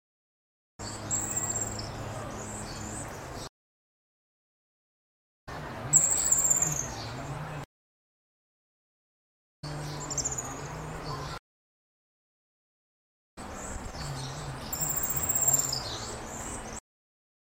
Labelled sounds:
Little Swift (Apus affinis)
- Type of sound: flight call
- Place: Chipiona, Cádiz, Andalucía, Spain
- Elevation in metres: 0
- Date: 2017-08-12